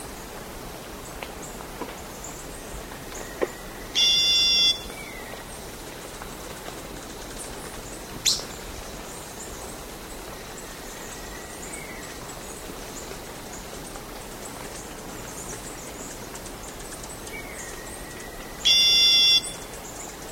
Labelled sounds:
White-eared Solitaire (Entomodestes leucotis)
- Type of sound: song